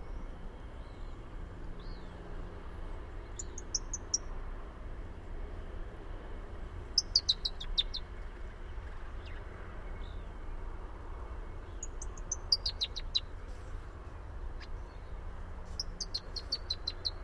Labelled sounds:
Pyrrhuloxia (Cardinalis sinuatus)
- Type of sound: song